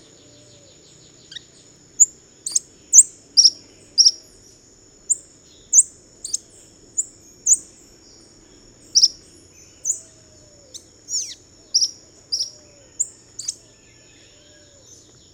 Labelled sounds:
Scaly-breasted Hummingbird (Phaeochroa cuvierii)
- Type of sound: song